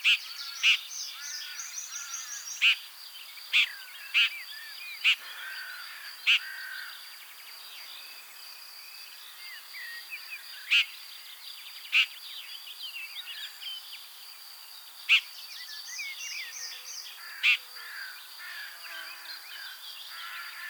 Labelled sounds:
Red-backed Shrike (Lanius collurio)